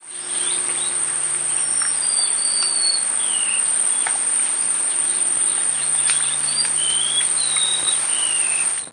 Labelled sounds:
Golden-bellied Gerygone (Gerygone sulphurea)
- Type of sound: song
- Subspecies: sulphurea
- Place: Gò Công Đông, Tiền Giang, Vietnam
- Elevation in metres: 0
- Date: 2019-09-06 10:30